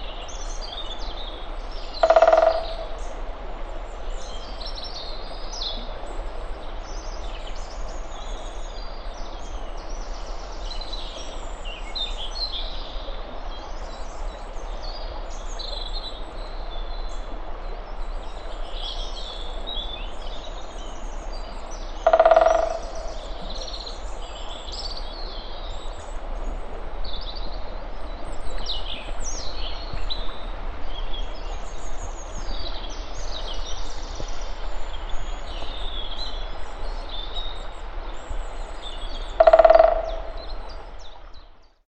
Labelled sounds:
Great Spotted Woodpecker (Dendrocopos major)
- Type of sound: drumming